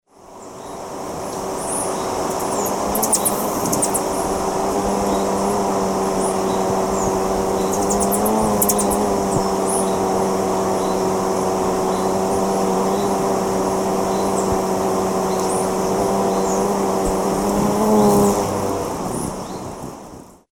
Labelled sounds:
Gorgeted Woodstar (Chaetocercus heliodor)
- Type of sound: flight call
- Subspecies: cleavesi
- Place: Napo: Guango Lodge', Ecuador
- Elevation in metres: 2620